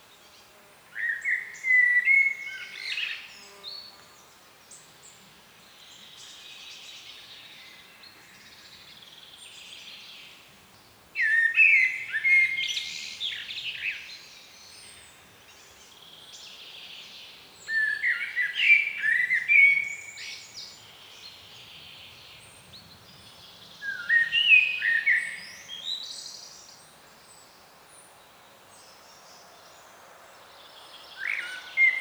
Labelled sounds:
Common Blackbird (Turdus merula)
- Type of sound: song